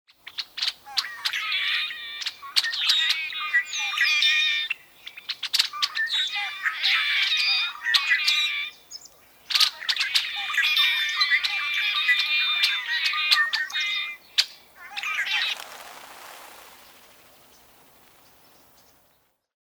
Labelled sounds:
Red-winged Blackbird (Agelaius phoeniceus)
- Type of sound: call, song
- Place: Bird and Butterfly Garden, Tijuana River Valley Regional Park, San Diego Co, California, United States
- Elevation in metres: 10
- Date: 2021-02-08 10:09
- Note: a dozen in a tree